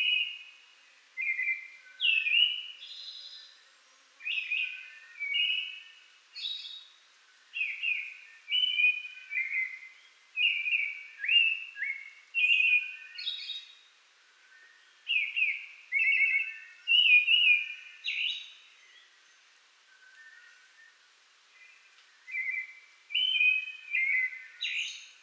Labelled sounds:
White-throated Thrush (Turdus assimilis)
- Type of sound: song